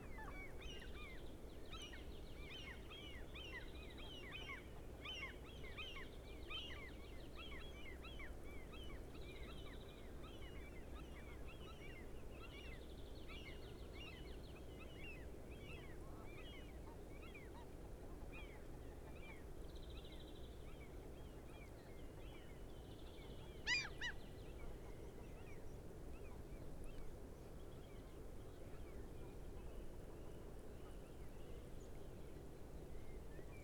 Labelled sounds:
Common Gull (Larus canus)